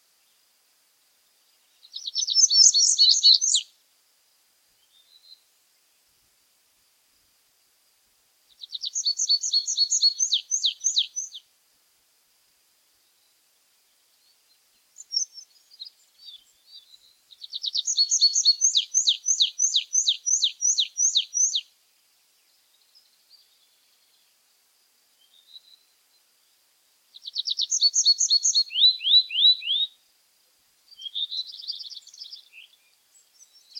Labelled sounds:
Semicollared Flycatcher (Ficedula semitorquata)
- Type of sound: song